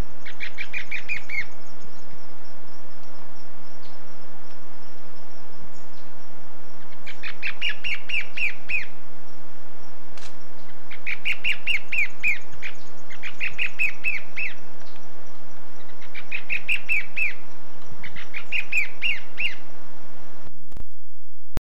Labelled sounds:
Silvery-flanked Antwren (Myrmotherula luctuosa)
- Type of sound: song